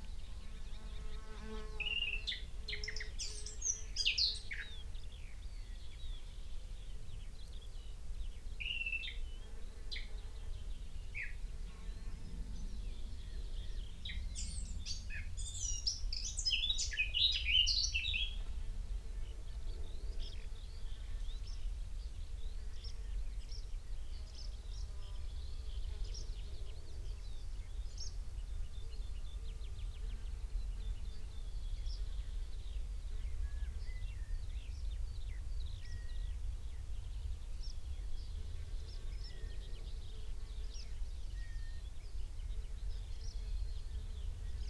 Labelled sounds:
Eurasian Blackcap (Sylvia atricapilla)
- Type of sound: song